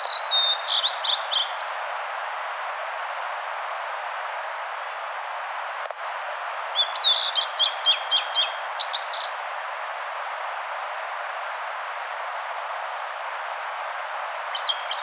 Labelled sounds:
Blue-and-white Flycatcher (Cyanoptila cyanomelana)
- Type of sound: song
- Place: Kamikitayama, Yoshino District, Nara, Japan
- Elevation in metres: 1300
- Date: 2019-05-16 14:08